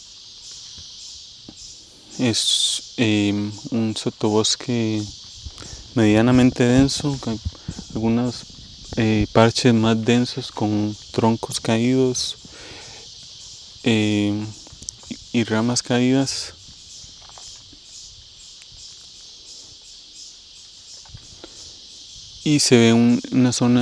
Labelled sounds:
Long-billed Hermit (Phaethornis longirostris)
- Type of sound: song